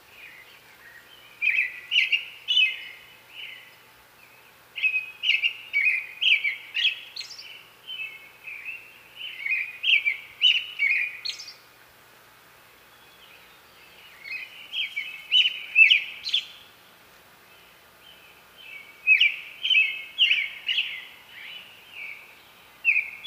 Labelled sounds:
American Robin (Turdus migratorius)
- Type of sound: dawn song